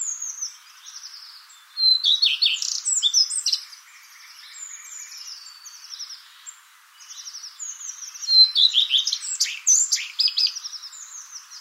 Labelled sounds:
Common Redstart (Phoenicurus phoenicurus)
- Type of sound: song